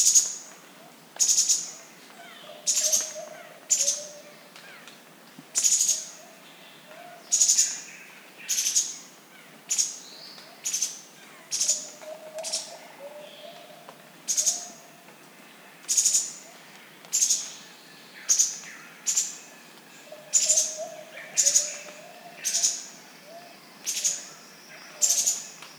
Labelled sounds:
Sharp-tailed Streamcreeper (Lochmias nematura)
- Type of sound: call